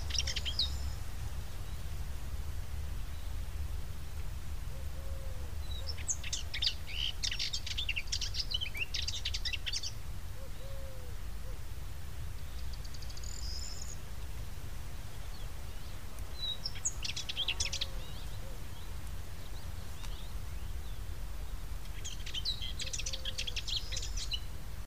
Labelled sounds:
Eastern Subalpine Warbler (Curruca cantillans)
- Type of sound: song